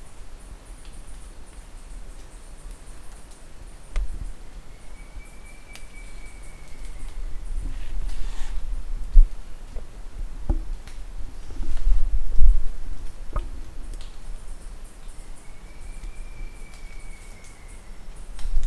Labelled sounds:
Cocoa Woodcreeper (Xiphorhynchus susurrans)
- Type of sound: song